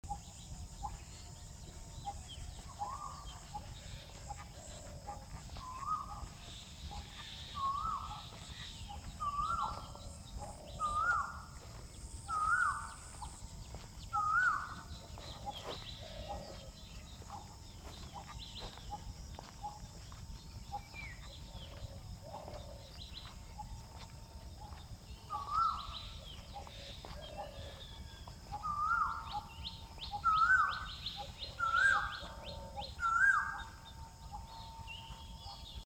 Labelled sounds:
Asian Koel (Eudynamys scolopaceus)
- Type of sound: call
- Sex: male
- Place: Jankholi Chitwan, Nepal
- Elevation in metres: 200
- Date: 2017-04-04 07:28